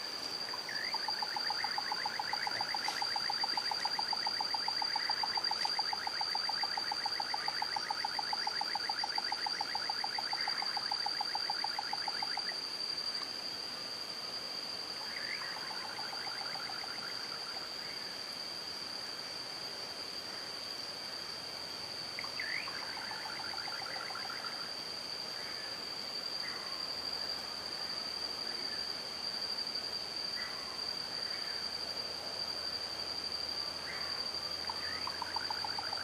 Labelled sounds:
Little Nightjar (Setopagis parvula)
- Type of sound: call, song
- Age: adult
- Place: Parque Estadual Altamiro de Moura Pacheco, Goianápolis, Goiás, Brazil
- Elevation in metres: 800
- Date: 2023-09-03 5:14
- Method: in the hand